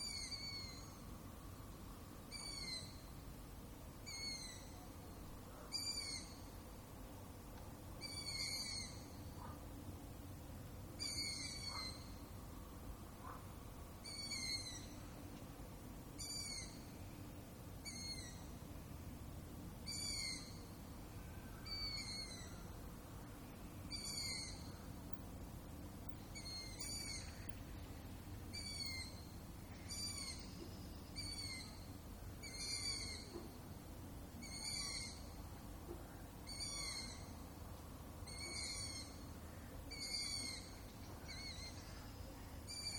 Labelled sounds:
Long-eared Owl (Asio otus)
- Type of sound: begging call